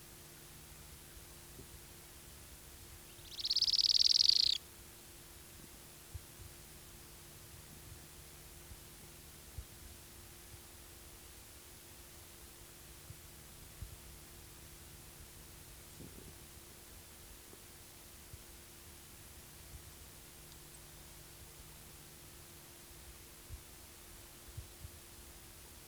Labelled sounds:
Streak-backed Canastero (Asthenes wyatti)